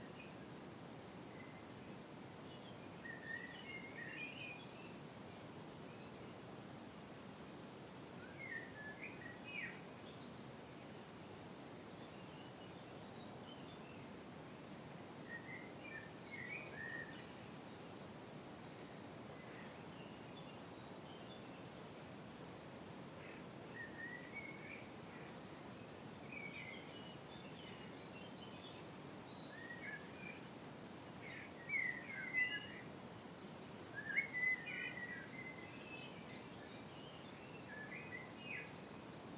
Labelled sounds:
Eurasian Golden Oriole (Oriolus oriolus)
- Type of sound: song